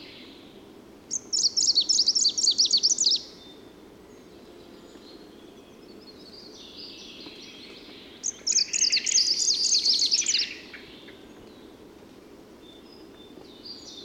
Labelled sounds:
Greenish Warbler (Phylloscopus trochiloides)
- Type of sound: song